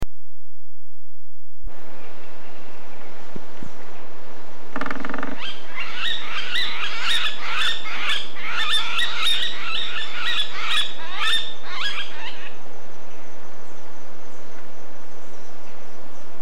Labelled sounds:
Yellow-fronted Woodpecker (Melanerpes flavifrons)
- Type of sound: Song
- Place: Reserva Ecológica de Guapiaçu, RJ, Brazil
- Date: 2007-06-27 12:55